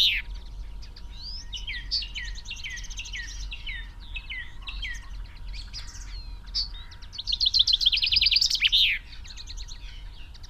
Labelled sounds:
Common Chaffinch (Fringilla coelebs)
- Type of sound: song